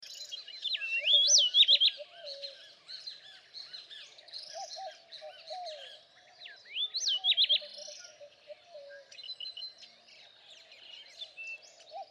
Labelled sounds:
Happy Wren (Pheugopedius felix)
- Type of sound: song
- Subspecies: sonorae
- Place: Los Hornos, Cajeme, Sonora, Mexico
- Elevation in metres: 50
- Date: 2019-04-30 05:45